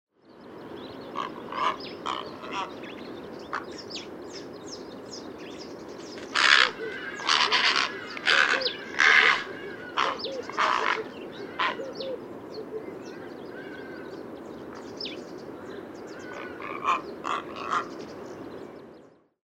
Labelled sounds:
Black-headed Heron (Ardea melanocephala)